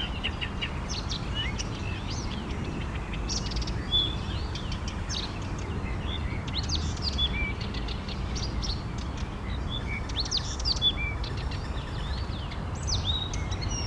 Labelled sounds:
Blyth's Reed Warbler (Acrocephalus dumetorum)
- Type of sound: song